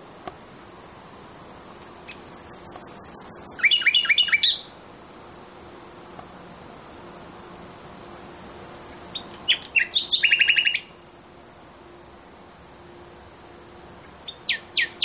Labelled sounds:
Common Nightingale (Luscinia megarhynchos)
- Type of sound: song